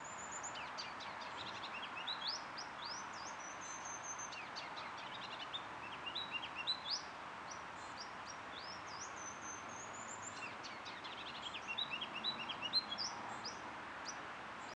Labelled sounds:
Ruby-crowned Kinglet (Corthylio calendula)
- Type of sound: song
- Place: La Malbaie, Charlevoix-Est, Québec, Canada
- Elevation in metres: 100
- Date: 2017-05-13 09:30